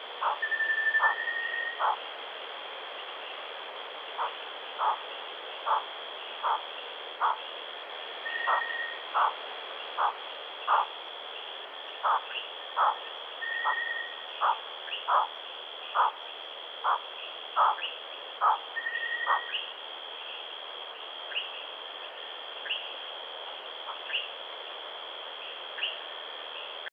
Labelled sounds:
Cebu Hawk-Owl (Ninox rumseyi)
- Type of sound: call